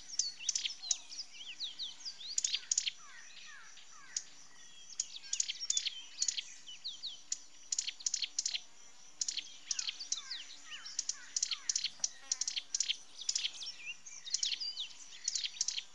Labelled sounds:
Neddicky (Cisticola fulvicapilla)
- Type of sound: call